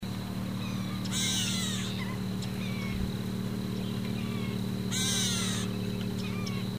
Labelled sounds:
Grey Catbird (Dumetella carolinensis)
- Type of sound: call
- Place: St. Marks NWR, Wakulla County, Florida, United States
- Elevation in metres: 0
- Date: 2022-02-07 07:19